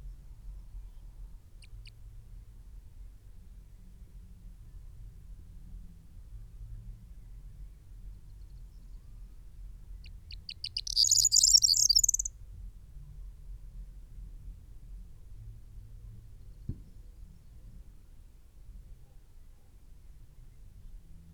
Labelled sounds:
Corn Bunting (Emberiza calandra)
- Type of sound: song